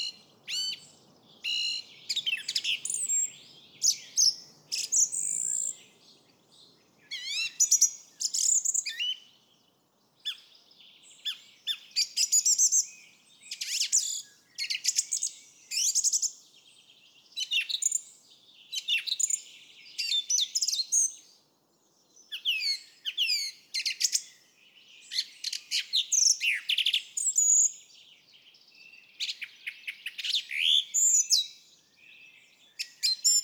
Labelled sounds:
Song Thrush (Turdus philomelos)
- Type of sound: song